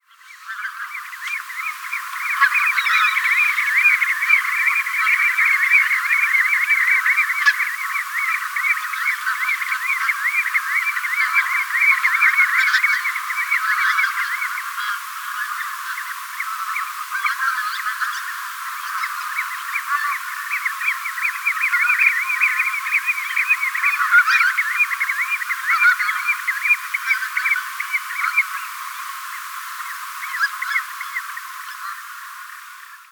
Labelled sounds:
Common Ringed Plover (Charadrius hiaticula)
- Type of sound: song
- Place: Levanger, Levanger, Nord-Trøndelag, Norway
- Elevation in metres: 20
- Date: 2015-04-20 18:30